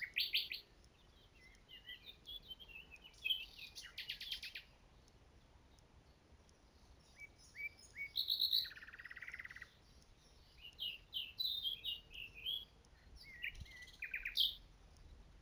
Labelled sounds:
Common Nightingale (Luscinia megarhynchos)
- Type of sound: song